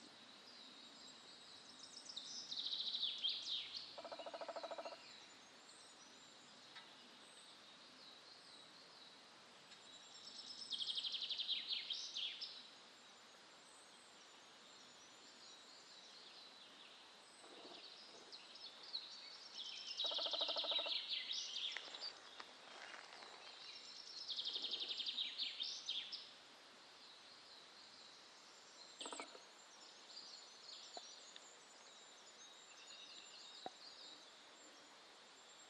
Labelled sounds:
Eurasian Three-toed Woodpecker (Picoides tridactylus)
- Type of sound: drumming
- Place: Falski ribnik, Osankarica, Pohorje, Slovenia
- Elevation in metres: 1200
- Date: 2015-05-16 09:30